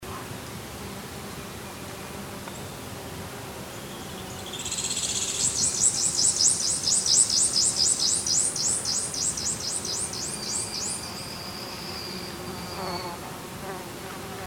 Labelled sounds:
Santa Marta Brushfinch (Atlapetes melanocephalus)
- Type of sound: duet
- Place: Magdalena: San Lorenzo ridge, Sierra Nevada de Santa Marta, Colombia
- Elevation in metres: 2220
- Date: 2007-02-12 09:50
- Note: Humid forest. Krabbe (2008) cut 8. Tape reference: A 397